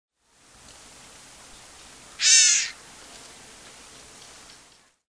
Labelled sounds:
Black-capped Gnatcatcher (Polioptila nigriceps)
- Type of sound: call
- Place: Patagonia Lake SP, Santa Cruz County, Arizona, United States
- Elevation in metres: 1200
- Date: 2016-12-27 12:32